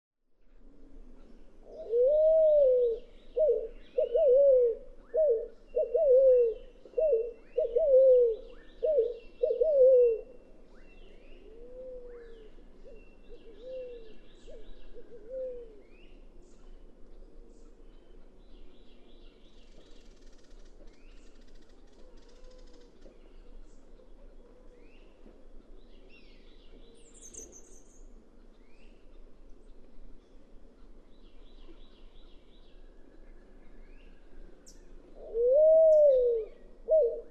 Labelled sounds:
Pale-vented Pigeon (Patagioenas cayennensis)
- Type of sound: song
- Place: PN Yaxhá, Petén, Guatemala
- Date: 2024-02-20 08:00